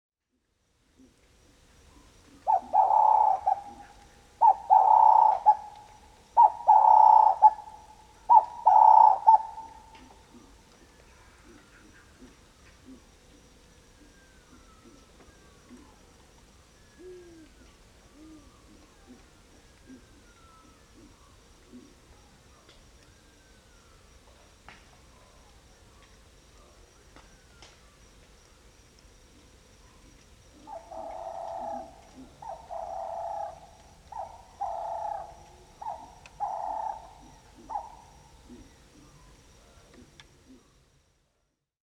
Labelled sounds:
Ring-necked Dove (Streptopelia capicola)
- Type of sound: song
- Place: Northern Tuli Game Reserve, Botswana
- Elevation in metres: 550
- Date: 2023-09-09 17:30